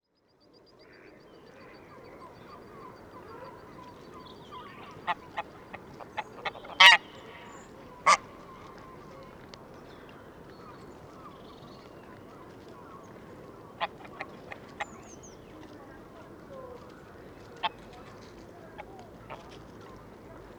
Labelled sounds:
Greylag Goose (Anser anser)
- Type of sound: call
- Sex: female, male
- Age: adult
- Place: Pumphusängen, Ågesta, Sweden
- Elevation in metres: 30
- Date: 2023-03-26 09:00
- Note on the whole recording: Quiet calls from adult pair